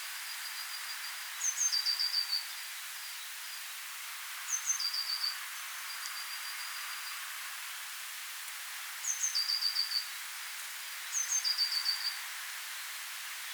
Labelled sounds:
Eurasian Blue Tit (Cyanistes caeruleus)
- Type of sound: song